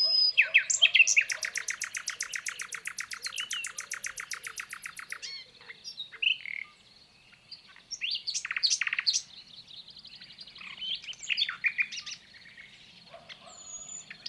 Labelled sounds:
Common Nightingale (Luscinia megarhynchos)
- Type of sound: song